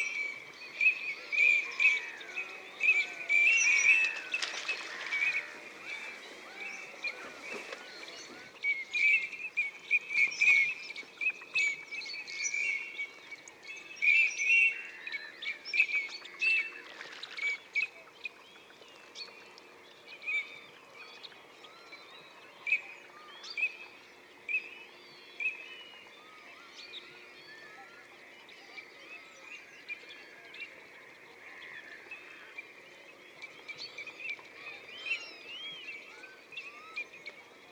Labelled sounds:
Eurasian Teal (Anas crecca)